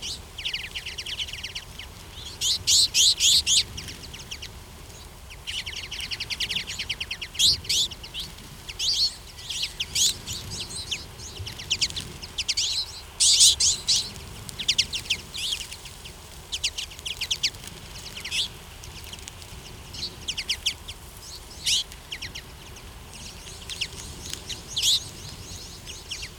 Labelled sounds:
Twite (Linaria flavirostris)
- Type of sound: call